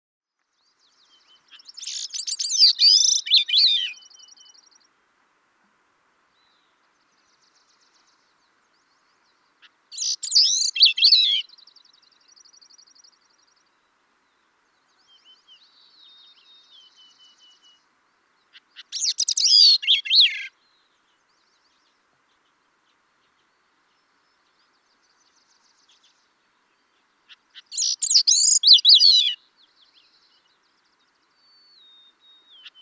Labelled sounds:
Grey-cheeked Thrush (Catharus minimus)
- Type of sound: song
- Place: Teller road, Nome, Alaska, United States
- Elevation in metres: 10
- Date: 2016-06-01 07:30